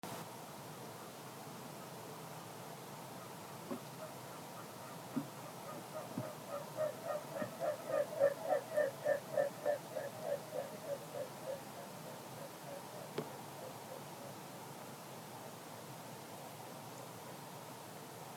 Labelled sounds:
Mute Swan (Cygnus olor)
- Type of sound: flight call
- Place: Augsburg, Siebenbrunn, wagu.wis, Germany
- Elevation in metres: 500
- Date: 2017-01-31 12:00
- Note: "flight-wing" -- at the edge of mixed forest at a large meadow (mainly agriculturally unused) - sound was trapped -- "sessi3" "bus1out"